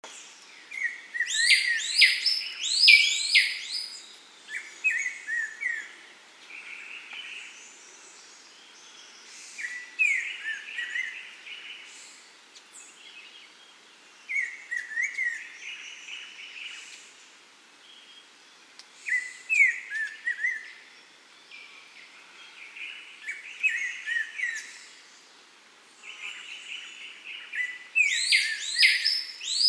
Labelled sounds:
Black-throated Grosbeak (Saltator fuliginosus)
- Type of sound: song
- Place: Boa Nova wet forest, Bahia, Brazil
- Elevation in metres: 800
- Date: 2001-11-07 08:44
- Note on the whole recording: humidt forest - natural song of bird c.20m above mic